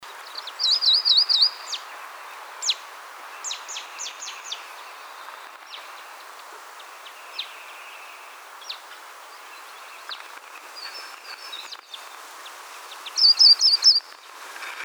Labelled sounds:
Buff-throated Warbler (Phylloscopus subaffinis)
- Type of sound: song
- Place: Emei Feng, Fujian, China
- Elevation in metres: 1600
- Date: 2014-05-14 09:28